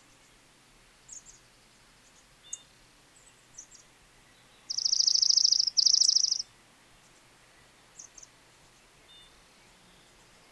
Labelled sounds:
Dark-eyed Junco (Junco hyemalis)
- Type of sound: song